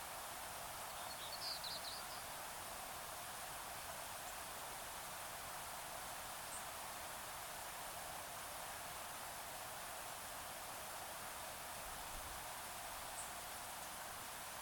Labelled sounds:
Black-throated Grey Warbler (Setophaga nigrescens)
- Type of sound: song
- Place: Oasis, Mono County, California, United States
- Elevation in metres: 1800
- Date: 2021-05-08 08:00
- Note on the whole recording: Believed to be Black-throated Grey, but unsure. Sounds similar to XC654410 from nearby